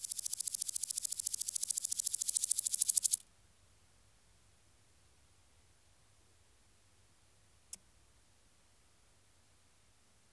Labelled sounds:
Woodland Grasshopper (Omocestus rufipes)
- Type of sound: calling song